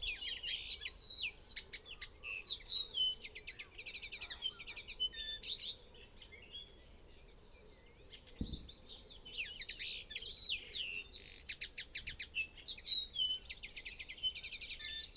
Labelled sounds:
Common Linnet (Linaria cannabina)
- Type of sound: song